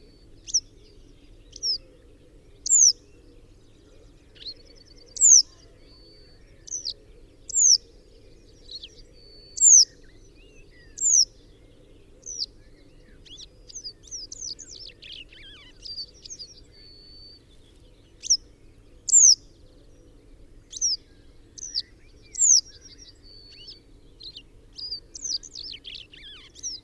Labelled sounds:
Western Yellow Wagtail (Motacilla flava)